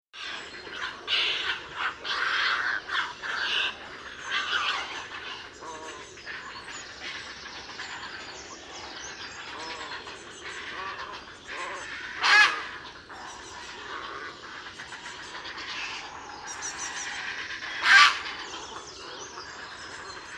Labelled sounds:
Grey Heron (Ardea cinerea)
- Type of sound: call
- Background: Nachtegaal)
- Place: Zwinbosjes, Knokke-Heist, West-Vlaanderen, Belgium
- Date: 2007-05-25 08:10